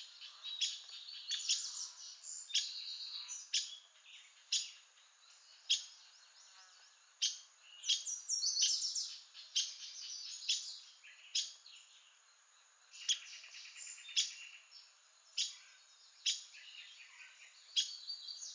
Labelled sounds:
Ladder-backed Woodpecker (Dryobates scalaris)
- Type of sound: call